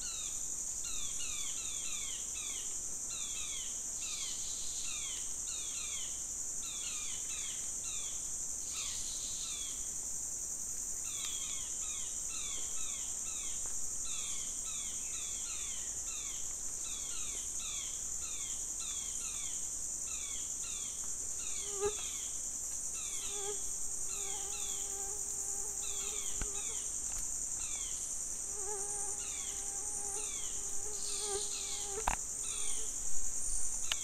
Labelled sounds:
Dusky-chested Flycatcher (Myiozetetes luteiventris)
- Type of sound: call